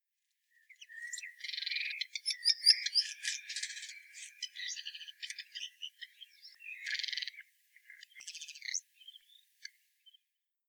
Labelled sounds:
Black Redstart (Phoenicurus ochruros)
- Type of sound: call, flight call
- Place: Neuve-Église, Bas-Rhin, Alsace, France
- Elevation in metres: 300
- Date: 2016-05-05 21:02